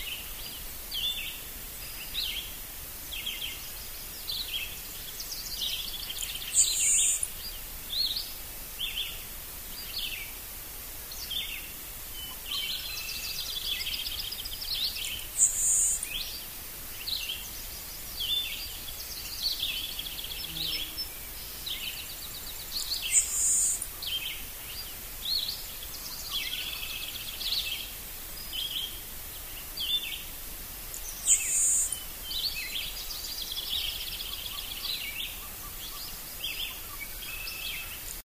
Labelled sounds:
Red-eyed Vireo (Vireo olivaceus)
- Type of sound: song